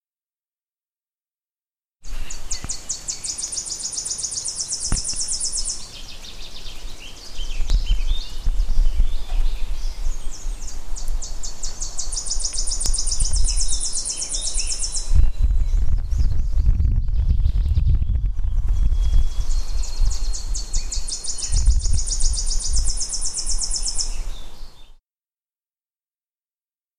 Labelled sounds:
Tennessee Warbler (Leiothlypis peregrina)
- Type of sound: song
- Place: Newlands, BC, Canada
- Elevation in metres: 600
- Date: 2016-06-03 17:47